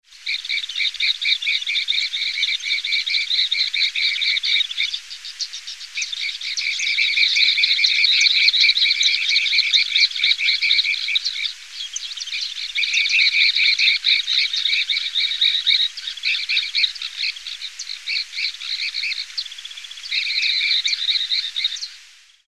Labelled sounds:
Greater Wagtail-Tyrant (Stigmatura budytoides)
- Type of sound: song
- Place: PN Lihue Calel, La Pampa, Argentina
- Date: 1994-07-13